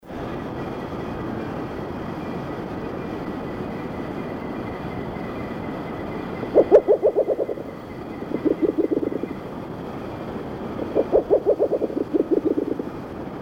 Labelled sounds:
Tawny-browed Owl (Pulsatrix koeniswaldiana)
- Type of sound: song
- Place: Itatiaia National Park. Rio Maromba valley, Brazil
- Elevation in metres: 1100
- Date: 1998-10-14 21:30
- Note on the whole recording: in garden of Pousada do Elefante - pair